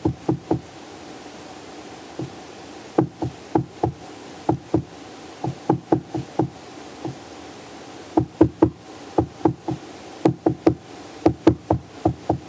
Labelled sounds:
Black Woodpecker (Dryocopus martius)
- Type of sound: drumming